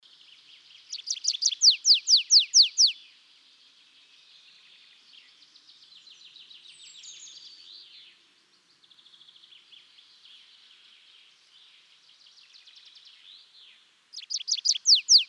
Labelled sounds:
Tree Pipit (Anthus trivialis)
- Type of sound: song
- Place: Elsenborn, Bütgenbach, Liège, Belgium
- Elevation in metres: 600
- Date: 2021-06-26